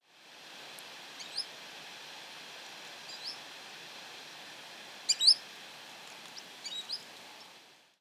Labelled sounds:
Green Sandpiper (Tringa ochropus)
- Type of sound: call, flight call
- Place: Lisle-sur-Tarn, Tarn, Occitanie, France
- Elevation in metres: 130
- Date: 2020-07-02 20:55